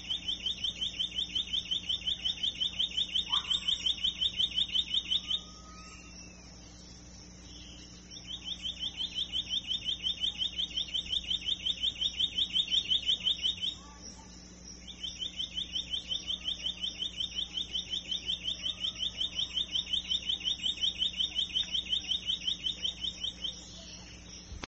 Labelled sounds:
Scrub Greenlet (Hylophilus flavipes)
- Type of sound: call